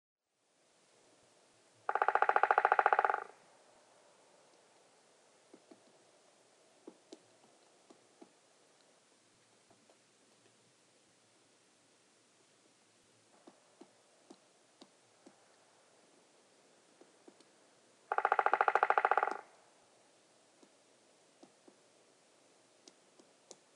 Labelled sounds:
Eurasian Three-toed Woodpecker (Picoides tridactylus)
- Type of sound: drumming
- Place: Ettingsand, Östervåla area, Uppland, Sweden
- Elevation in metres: 60
- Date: 2013-03-31 13:15
- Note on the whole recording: Same pair as on XC128123. Female is drumming, male can still be foraging on a nearby tree